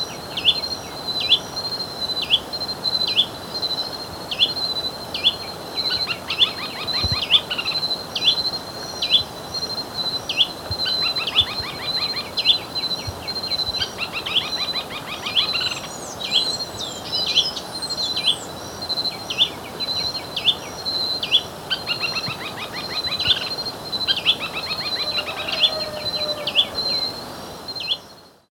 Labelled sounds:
Olive-chested Flycatcher (Myiophobus cryptoxanthus)
- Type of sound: dawn song